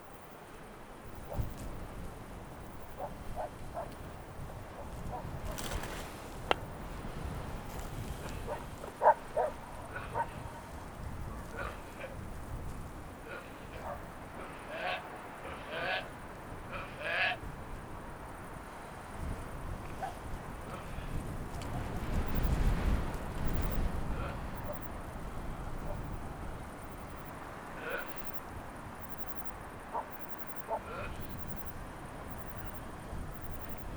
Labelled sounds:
Platycleis intermedia
- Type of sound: calling song
- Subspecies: microniseos
- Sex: male
- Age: adult
- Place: Rhodos, Road E of Hotel Karavos, Archangelos, Greece
- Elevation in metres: 200
- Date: 2007-06-07 21:26